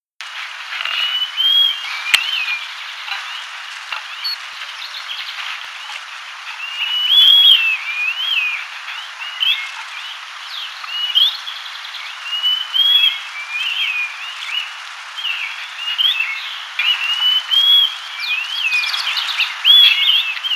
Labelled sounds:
Greater Pewee (Contopus pertinax)
- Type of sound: song
- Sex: male
- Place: Black/Wilford Canyon confluence, Sitgreaves National Forest, Navajo County, Arizona, United States
- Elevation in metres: 2100
- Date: 2011-06-04 08:00
- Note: Singing male perching/sallying from Douglas-fir and ponderosa pines. This species typically breeds only up to the southern slope of the Mogollon Rim escarpment, but since 2005 has been occasionally found locally in the Black Canyon area in summer. Amplification, low and high pass filters used in Audacity